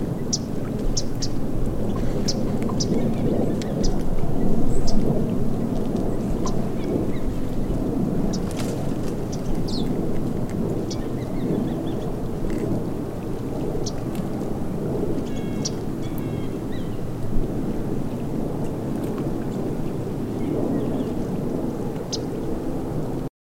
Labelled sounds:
Common Yellowthroat (Geothlypis trichas)